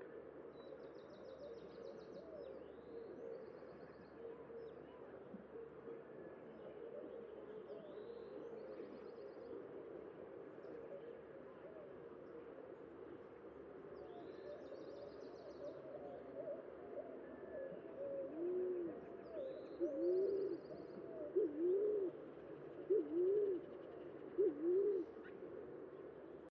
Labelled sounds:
Band-tailed Pigeon (Patagioenas fasciata)
- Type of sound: song